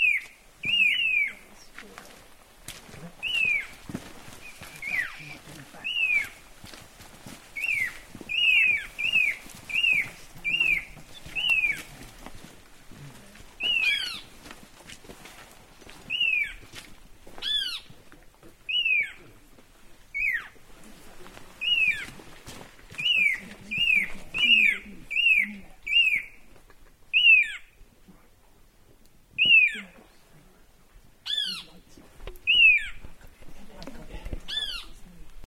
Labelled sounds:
Ocellated Tapaculo (Acropternis orthonyx)